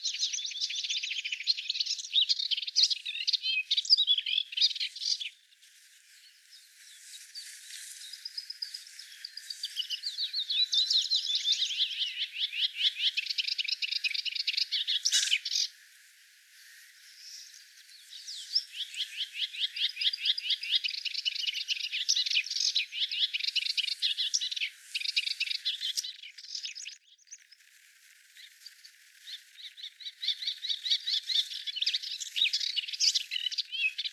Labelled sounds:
Melodious Warbler (Hippolais polyglotta)
- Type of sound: song
- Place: Doorn, Utrechtse Heuvelrug, Utrecht, Netherlands
- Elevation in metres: 40
- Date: 2014-06-11 18:37